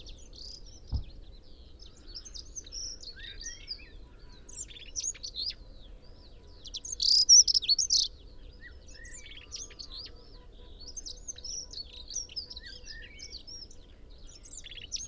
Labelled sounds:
Dunnock (Prunella modularis)
- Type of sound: song
- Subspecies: modularis
- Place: Ryedale Disrict, (near Helperthorpe), North Yorkshire, England, United Kingdom
- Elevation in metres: 80
- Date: 2019-03-26 06:23
- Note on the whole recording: Dunnock song ... not filtered ... parabolic ... background noise ... at least two birds singing